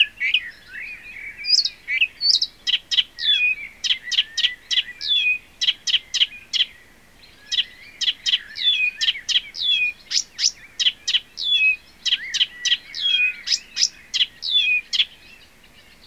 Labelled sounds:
Blyth's Reed Warbler (Acrocephalus dumetorum)
- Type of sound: song